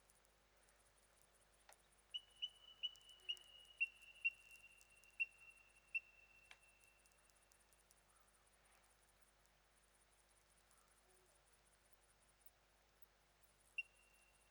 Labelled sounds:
Little Grebe (Tachybaptus ruficollis)
- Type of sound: flight call
- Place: Nyköping Municipality, Södermanlands län, Sweden
- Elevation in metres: 30
- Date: 2020-07-14 02:57
- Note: Flight call. 1 cy Tufted duck in background